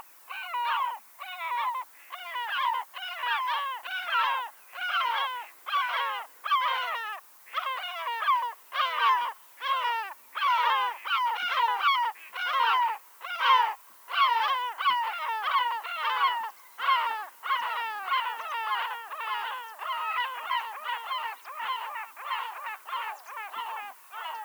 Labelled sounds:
Yellow-legged Gull (Larus michahellis)